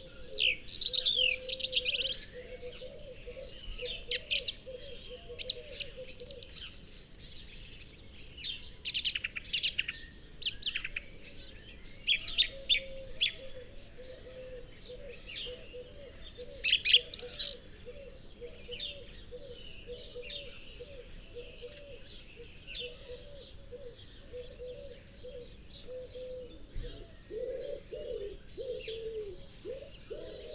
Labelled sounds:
Song Thrush (Turdus philomelos)
- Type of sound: song